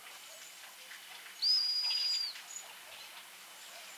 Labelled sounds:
Patagonian Tyrant (Colorhamphus parvirostris)
- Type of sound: call
- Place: El Manzano, Rio Maipo, San José de Maipo, Santiago, Chile
- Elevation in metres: 890
- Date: 2022-07-15 11:50
- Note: DCB 850-1